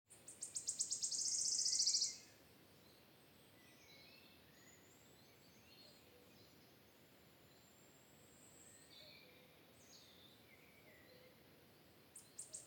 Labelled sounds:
Wood Warbler (Phylloscopus sibilatrix)
- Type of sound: song
- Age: adult
- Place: Sila National Park, Province of Cosenza, Calabria, Italy
- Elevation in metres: 1600
- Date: 2023-06-05 16:55